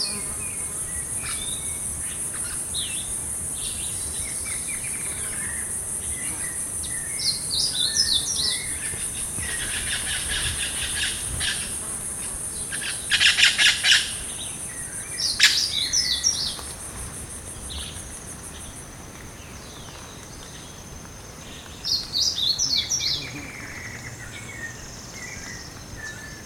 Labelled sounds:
Blackish-blue Seedeater (Amaurospiza moesta)
- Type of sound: song